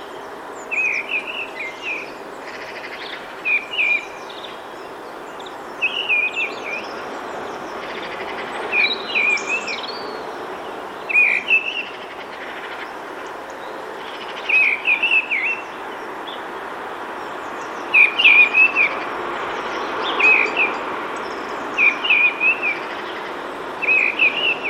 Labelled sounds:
Mistle Thrush (Turdus viscivorus)
- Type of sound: song